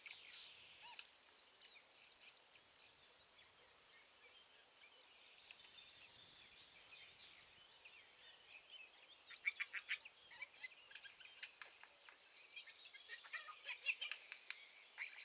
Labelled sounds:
Eurasian Jay (Garrulus glandarius)
- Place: Panczarewo (near Pancharevo), Sofia, Sofia City Province, Bulgaria
- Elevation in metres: 800
- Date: 2021-03-14 10:30
- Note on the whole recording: According to Birdnet this might be Sturnus unicolor but the species probability is quite low. Any help is more than welcome, thanks!